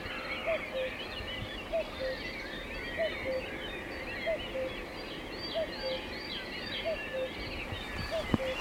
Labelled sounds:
Common Cuckoo (Cuculus canorus)
- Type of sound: song
- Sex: male
- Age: adult
- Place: Arrondissement de Mulhouse (near Rodersdorf), Dorneck, Solothurn, Switzerland
- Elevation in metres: 360
- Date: 2023-05-26 05:10